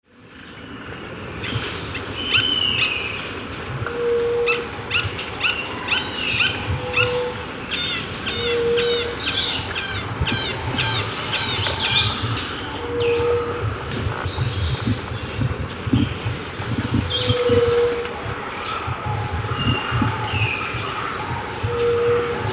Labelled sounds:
Pallid Dove (Leptotila pallida)
- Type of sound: call
- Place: Los Ríos: 'Río Palenque Science Center', Ecuador
- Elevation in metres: 200
- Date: 1996-12-21 08:30